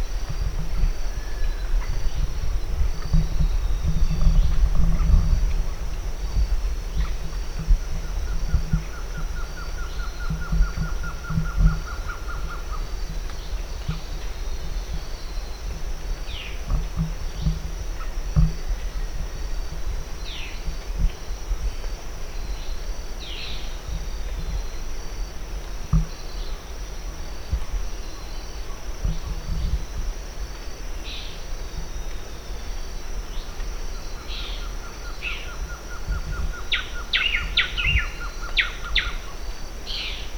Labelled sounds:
Blue-crowned Trogon (Trogon curucui)
- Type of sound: song